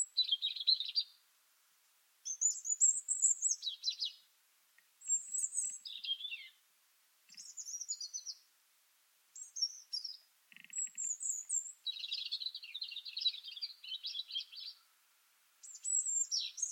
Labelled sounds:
European Robin (Erithacus rubecula)
- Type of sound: song